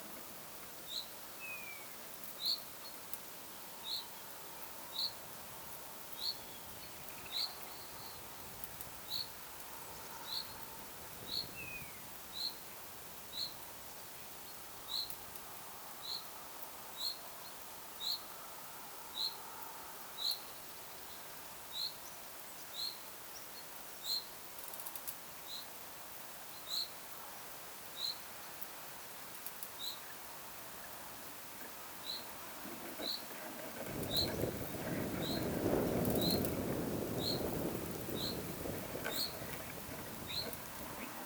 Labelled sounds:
Common Chaffinch (Fringilla coelebs)
- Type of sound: "ping", alarm call, call, raincall, song
- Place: Villepreux, Yvelines, Île-de-France, France
- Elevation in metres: 80
- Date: 2020-03-23 06:30